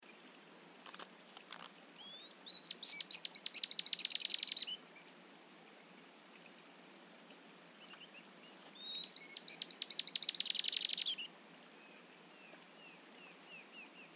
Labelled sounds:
Itatiaia Spinetail (Asthenes moreirae)
- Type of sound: song
- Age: adult
- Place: Parna Caparaó, Alto Caparaó, Minas Gerais, Brazil
- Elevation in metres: 2190
- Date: 2017-08-18 08:00